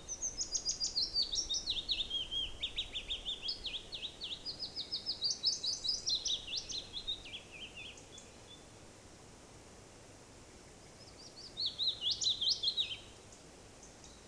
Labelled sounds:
Willow Warbler (Phylloscopus trochilus)
- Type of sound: song